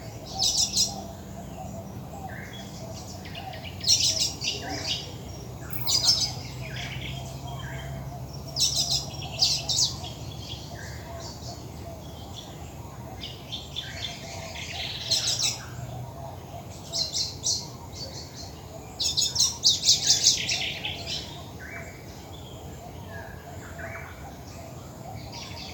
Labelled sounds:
Red-headed Myzomela (Myzomela erythrocephala)
- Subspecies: erythrocephala
- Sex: female, male
- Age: adult
- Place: Charles Darwin University, Darwin Municipality, Northern Territory, Australia
- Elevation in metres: 10
- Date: 2021-05-03 06:56
- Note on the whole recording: vocalisations made while foraging